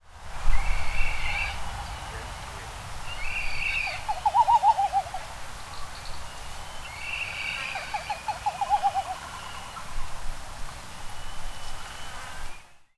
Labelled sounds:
Great Frigatebird (Fregata minor)
- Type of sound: song
- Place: Seymour Norte, Galapagos, Ecuador
- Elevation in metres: 10
- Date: 2024-03-02 16:53